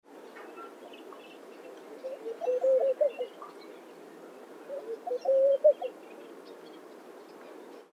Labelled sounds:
Laughing Dove (Spilopelia senegalensis)
- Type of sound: song
- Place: Paraa, Murchinson Falls National Park, NW Uganda, Uganda
- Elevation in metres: 650
- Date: 2015-03-11 12:29
- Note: Brief song by an individual perched in a small exposed tree. Habitat: garden, shrubland, dry woodland